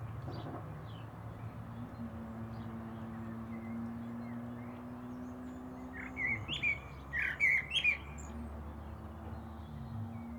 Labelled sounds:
Common Blackbird (Turdus merula)
- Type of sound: song